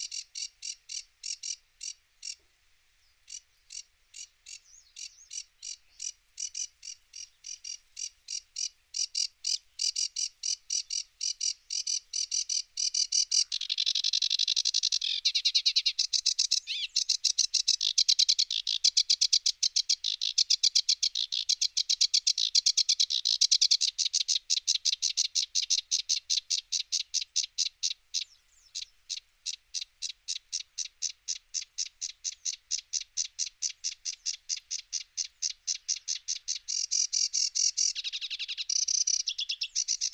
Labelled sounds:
Sedge Warbler (Acrocephalus schoenobaenus)
- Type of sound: song